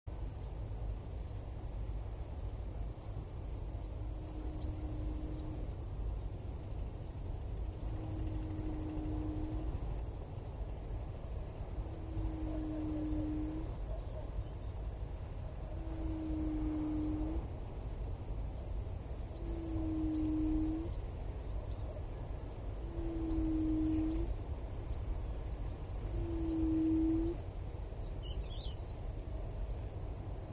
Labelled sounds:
Common Buttonquail (Turnix sylvaticus)
- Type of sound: song
- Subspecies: sylvaticus
- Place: sidi moussa-oualidia, el jadida, marruecos, Morocco
- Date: 2017-06-23